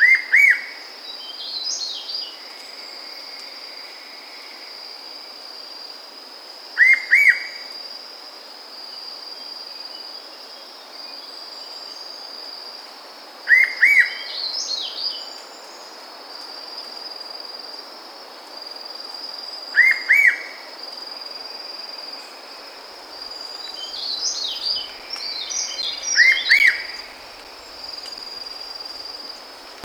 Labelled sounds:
Ornate Pitta (Pitta concinna)